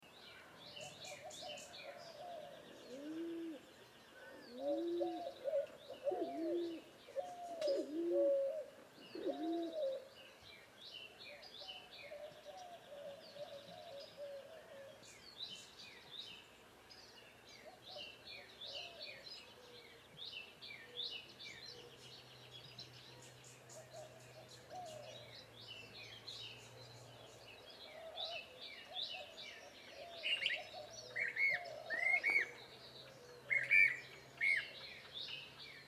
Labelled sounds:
Band-tailed Pigeon (Patagioenas fasciata)
- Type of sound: call, song
- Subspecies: fasciata
- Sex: male
- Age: adult
- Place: Portal, Arizona, United States
- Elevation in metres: 1400
- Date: 2020-05-30 06:34
- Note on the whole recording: one song at start, next after 1:16 (more than one bird), then 2:17 song with growls, with increasing wingbeats as other birds take off of the several dozen present